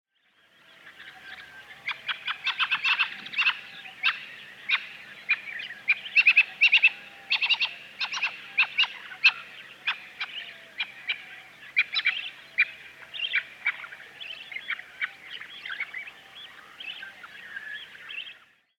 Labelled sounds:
Eastern Bluebonnet (Northiella haematogaster)
- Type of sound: flight call
- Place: White Cliffs, Central Darling Shire Council, New South Wales, Australia
- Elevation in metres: 160
- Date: 2020-08-25 07:30